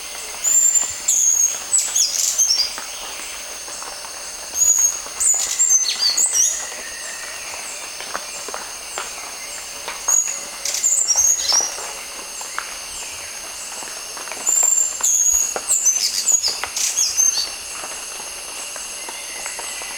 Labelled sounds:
Philippine Jungle Flycatcher (Cyornis ruficauda)
- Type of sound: song
- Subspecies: samarensis
- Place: PICOP, Philippines
- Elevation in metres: 150
- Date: 2014-03-27 05:35